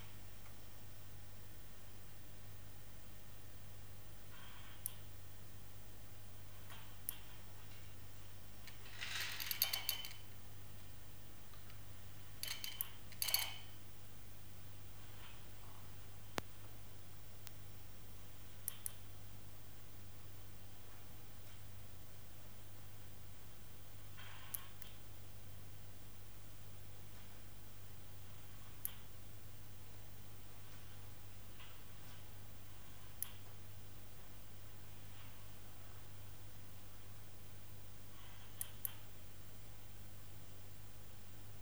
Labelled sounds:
Arnobia ocellata
- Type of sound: calling song
- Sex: male
- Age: adult
- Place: Prachuap Khiri Khan, 45 km W. Hua Hin, Thailand
- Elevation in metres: 350
- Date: 1994-11-22
- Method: studio recording
- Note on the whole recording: Filename: stoc9401_125.wav; light: position-detection lamp; tape no.: KG2/1994; oder anderes Tier; kopiert von anderem Band